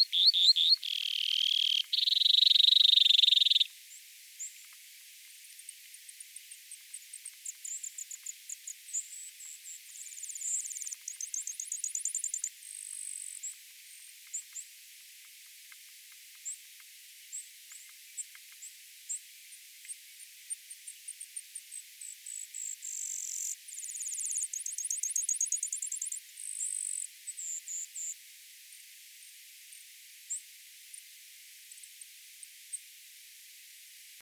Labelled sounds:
Brewer's Sparrow (Spizella breweri)
- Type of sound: song